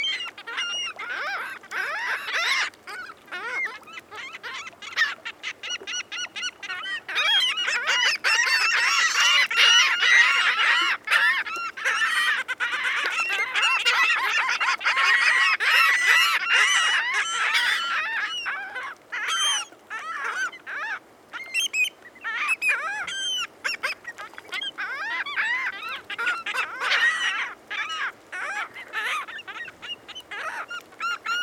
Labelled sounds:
Laughing Gull (Leucophaeus atricilla)
- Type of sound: call